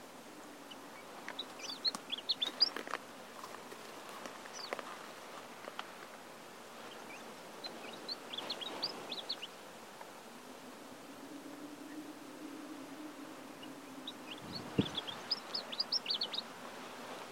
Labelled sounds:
Victorin's Warbler (Cryptillas victorini)
- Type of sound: song
- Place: Kareedouw, Western District, Eastern Cape, South Africa
- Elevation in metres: 360
- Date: 2016-01-16 10:30
- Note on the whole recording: Two birds seen foraging and one singing quietly while moving through the fynbox